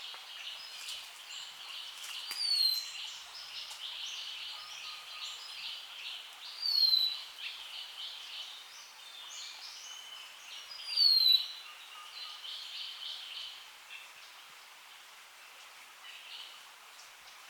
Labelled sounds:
Spot-throat (Modulatrix stictigula)
- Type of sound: call